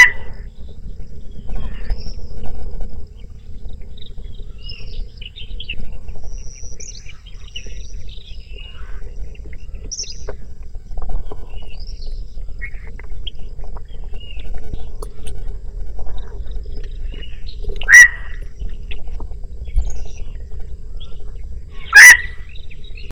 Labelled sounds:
Black-hooded Oriole (Oriolus xanthornus)
- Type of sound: call